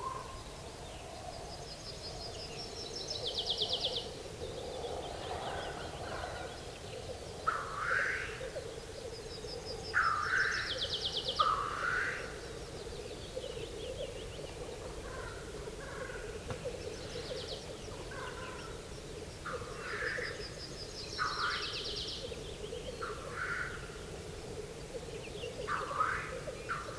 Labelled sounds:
Black Grouse (Lyrurus tetrix)
- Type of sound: song